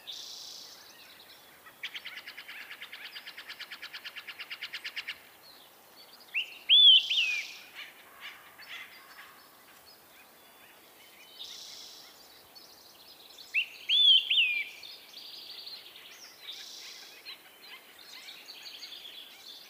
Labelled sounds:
Olive-sided Flycatcher (Contopus cooperi)
- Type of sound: song